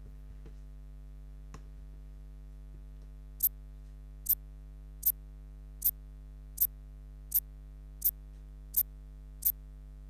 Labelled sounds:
Uvarov's Marbled Bush-cricket (Eupholidoptera uvarovi)
- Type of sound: calling song